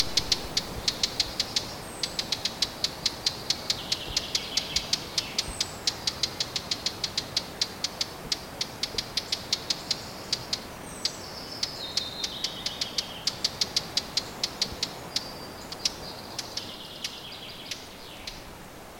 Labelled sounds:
Eurasian Blackcap (Sylvia atricapilla)
- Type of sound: call
- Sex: female, male
- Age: adult
- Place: Gmina Izabelin, Kampinos national park, Poland
- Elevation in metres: 100
- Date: 2019-03-11 08:00
- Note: pair by the nest